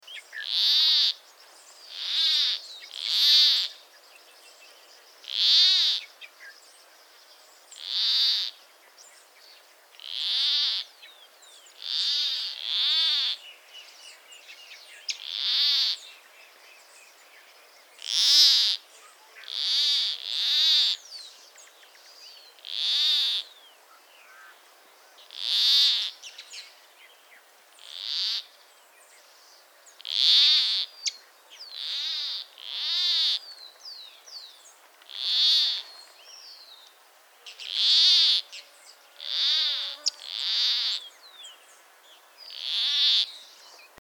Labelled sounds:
Peruvian Plantcutter (Phytotoma raimondii)
- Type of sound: song?
- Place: Rafan, Lambayeque, Peru
- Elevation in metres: 20
- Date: 2010-01-17 10:00
- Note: calls or song? between two males facing off at close range in the same bush; the birds would bow in time to their calls while facing each other